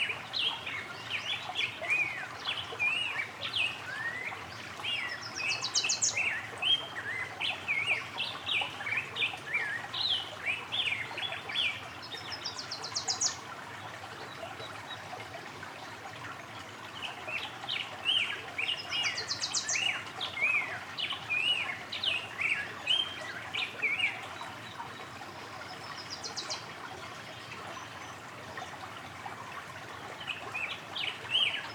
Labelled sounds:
Black-headed Grosbeak (Pheucticus melanocephalus)
- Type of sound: song